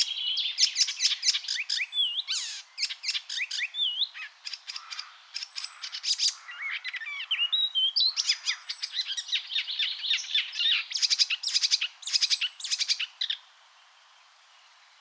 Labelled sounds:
Icterine Warbler (Hippolais icterina)
- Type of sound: song